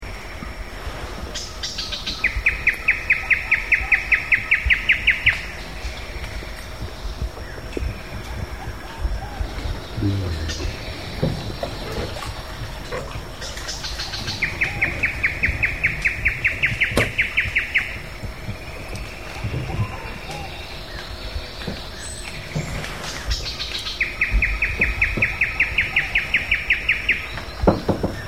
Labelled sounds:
Chattering Gnatwren (Ramphocaenus sticturus)
- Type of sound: call, song
- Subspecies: sticturus
- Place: Mouth of the Río Paucerna, Noel Kempff Mercado NP, Santa Cruz, Bolivia
- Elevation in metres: 200
- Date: 1994-03-08
- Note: After playback. Early morning